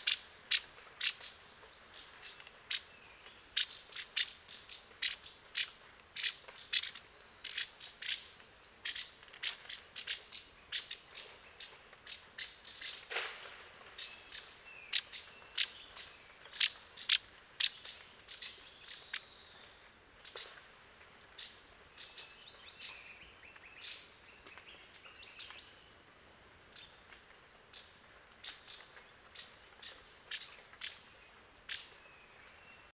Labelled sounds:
Dusky-faced Tanager (Mitrospingus cassinii)
- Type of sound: call